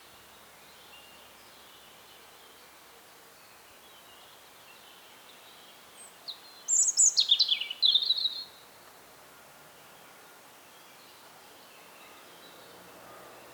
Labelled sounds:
European Robin (Erithacus rubecula)
- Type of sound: song